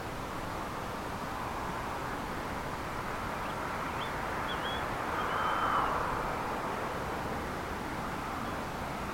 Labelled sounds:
Tawny Owl (Strix aluco)
- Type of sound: flight call
- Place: Wimborne Dorset, United Kingdom
- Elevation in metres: 20
- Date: 2021-08-23 00:00
- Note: Anyone able to point me in the right direction with this call please as have no idea what it is. Some noise reduction used. Edit now believed to be a Tawny Owl, Strix aluco